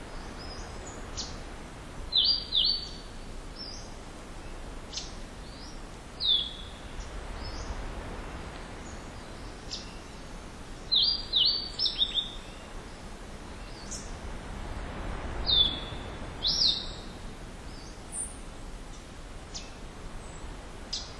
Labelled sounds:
Sooty Fox Sparrow (Passerella unalaschcensis)
- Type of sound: song